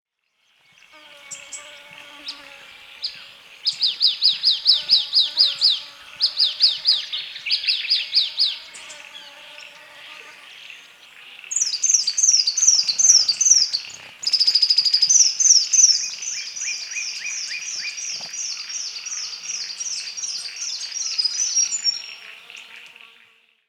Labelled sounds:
White-browed Scrubwren (Sericornis frontalis)
- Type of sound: song
- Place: Dunn's Swamp, Wollemi National Park, New South Wales, Australia
- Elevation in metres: 650
- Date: 2016-10-24 09:00